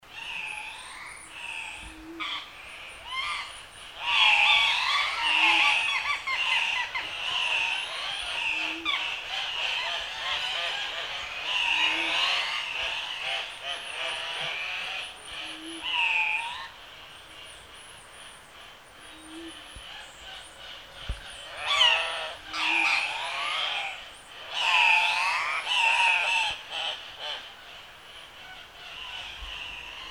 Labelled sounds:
Andean Cock-of-the-rock (Rupicola peruvianus)
- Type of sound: song
- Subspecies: sanguinolentus
- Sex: male
- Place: Imbabura: Hda La Florida, Ecuador
- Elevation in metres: 1880
- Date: 2016-11-20 06:15